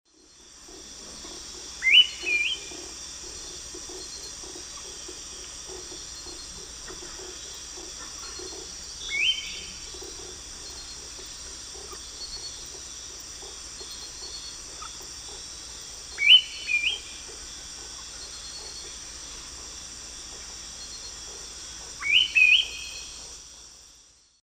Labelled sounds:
Black-billed Thrush (Turdus ignobilis)
- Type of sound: call
- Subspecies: debilis
- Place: Orellana: 'Yuturi Lodge', s-bank Río Napo, Ecuador
- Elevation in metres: 220